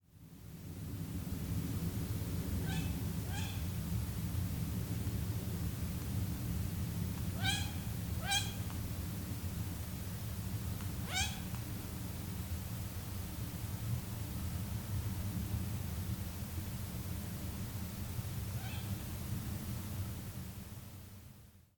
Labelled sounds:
Long-eared Owl (Asio otus)
- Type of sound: call, nocturnal flight call
- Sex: female, uncertain
- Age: adult
- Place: Great Britain (near Little Haywood), Staffordshire, England, United Kingdom
- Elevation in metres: 70
- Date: 2021-11-08 03:58
- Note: Unattended audiomoth recording